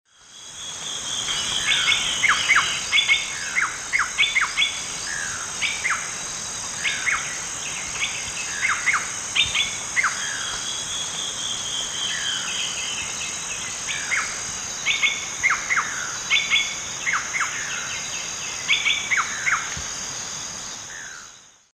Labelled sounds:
Ecuadorian Cacique (Cacicus sclateri)
- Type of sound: song
- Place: Napo: Río Hollín 17 road km NE Archidona, Ecuador
- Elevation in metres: 750